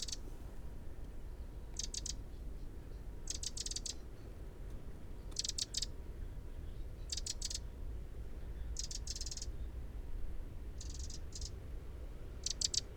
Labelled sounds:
Eurasian Wren (Troglodytes troglodytes)
- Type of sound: call
- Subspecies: troglodytes
- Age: adult
- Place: Ryedale District, (near Weaverthorpe), North Yorkshire, England, United Kingdom
- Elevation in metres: 90
- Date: 2020-10-28 07:10